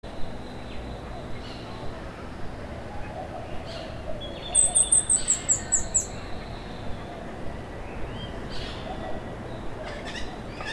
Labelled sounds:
Cinnamon Hummingbird (Amazilia rutila)
- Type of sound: song
- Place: Provincia de Guanacaste, Costa Rica
- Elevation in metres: 50
- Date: 2017-01-22 08:00